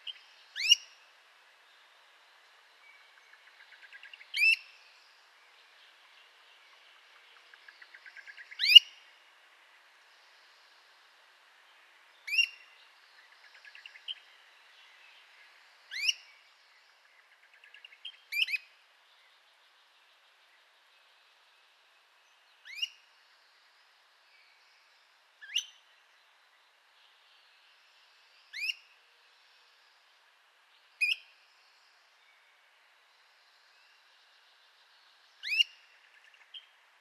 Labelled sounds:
Nutting's Flycatcher (Myiarchus nuttingi)
- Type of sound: dawn song